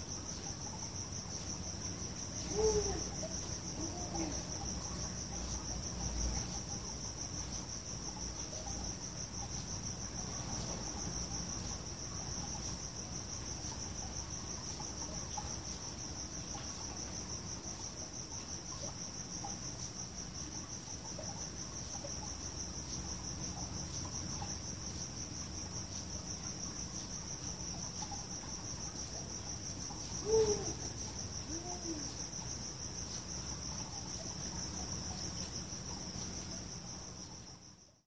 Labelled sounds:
Spotted Eagle-Owl (Bubo africanus)
- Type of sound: call